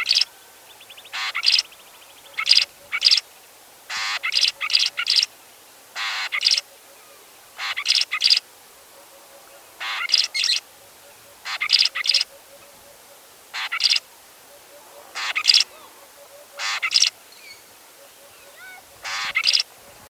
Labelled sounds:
Somali Fiscal (Lanius somalicus)
- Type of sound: song